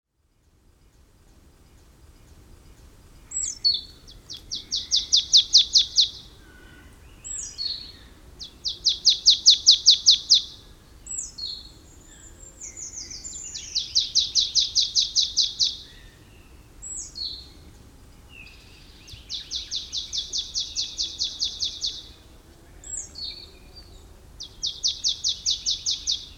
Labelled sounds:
Marsh Tit (Poecile palustris)
- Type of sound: song
- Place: Lindholm Hoved, Ry, Skanderborg Municipality, Central Denmark Region, Denmark
- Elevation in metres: 30
- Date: 2022-03-19 17:00